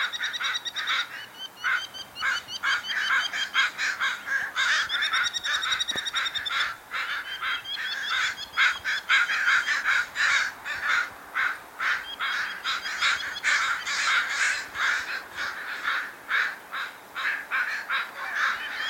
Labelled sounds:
Merlin (Falco columbarius)
- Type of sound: alarm call